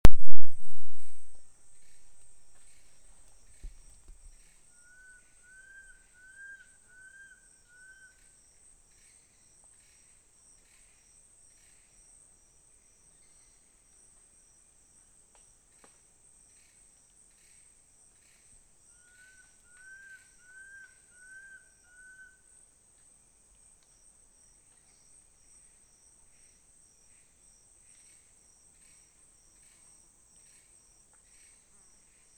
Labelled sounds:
Fasciated Antshrike (Cymbilaimus lineatus)
- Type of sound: song
- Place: Brazil
- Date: 2009-04-13